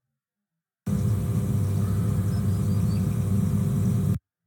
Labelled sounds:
Common Sandpiper (Actitis hypoleucos)
- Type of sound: nocturnal flight call
- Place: Great Britain (near Southampton), Southampton, England, United Kingdom
- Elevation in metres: 50
- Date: 2021-08-10 01:30
- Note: Recorded from house overnight. Unfiltered